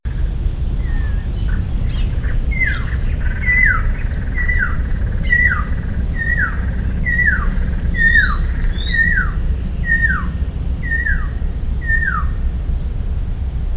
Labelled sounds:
Yellow-billed Cacique (Amblycercus holosericeus)
- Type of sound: song
- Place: Old Gamboa Road, Panama Province, Panama
- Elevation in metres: 90
- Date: 2017-11-08 07:33